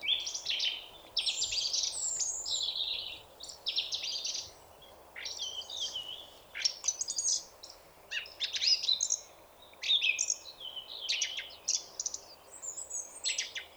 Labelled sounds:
Song Thrush (Turdus philomelos)
- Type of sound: song